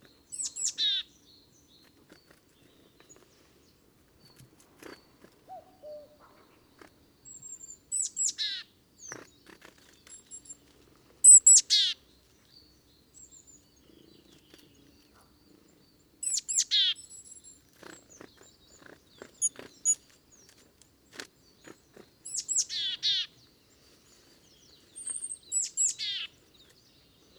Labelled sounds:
Willow Tit (Poecile montanus)